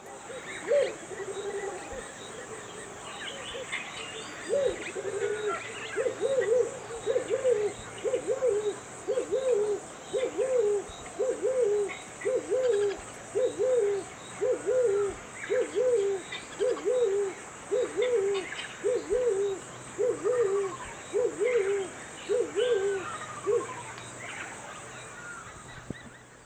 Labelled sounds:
Mourning Collared Dove (Streptopelia decipiens)
- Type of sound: song
- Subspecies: shelleyi
- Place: Wassadou, Tambacounda, Senegal
- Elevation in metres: 10
- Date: 2018-12-22 18:00